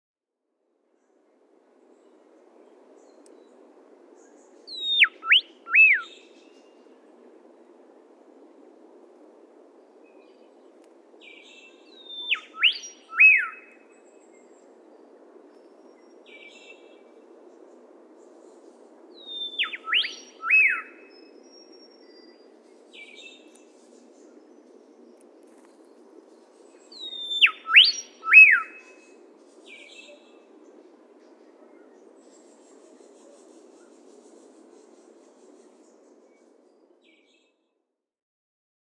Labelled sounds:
Olive Whistler (Pachycephala olivacea)
- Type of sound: song
- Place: Lune River, Huon Valley Council, Tasmania, Australia
- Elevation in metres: 50
- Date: 2020-11-18 09:00